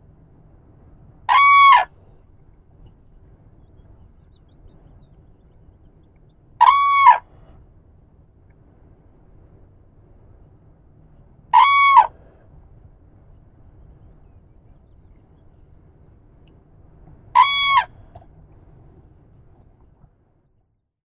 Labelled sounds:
Common Crane (Grus grus)
- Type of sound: call